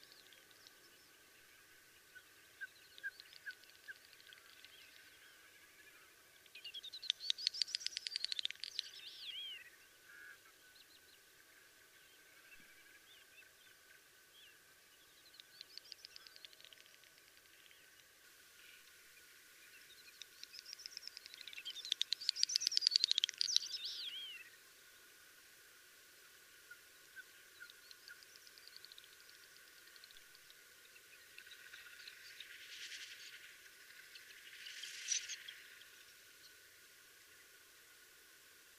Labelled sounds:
Great Snipe (Gallinago media)
- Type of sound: song